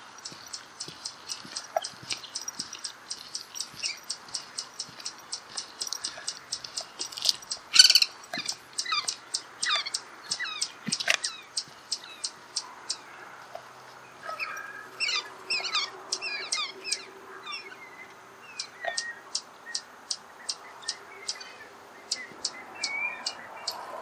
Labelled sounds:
Swallow-tailed Hummingbird (Eupetomena macroura)
- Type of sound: call
- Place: Cristianópolis, Fazenda Marco Polo - Goiás, Brazil
- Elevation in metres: 800
- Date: 2022-07-09 17:53